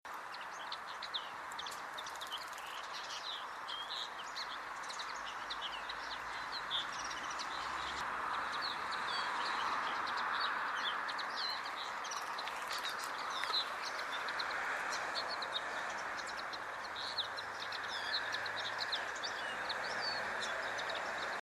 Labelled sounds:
Common Linnet (Linaria cannabina)
- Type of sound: song
- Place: Sete Fontes, São Victor (near Braga) Braga, Portugal
- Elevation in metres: 220
- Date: 2020-02-03 13:03